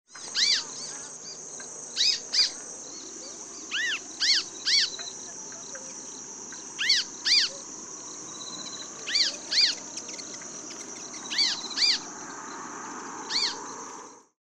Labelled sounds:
Chirping Cisticola (Cisticola pipiens)
- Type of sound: call
- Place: Lake Mweru around Chabilikila, Luapula province, Zambia
- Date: 2016-09-18 05:00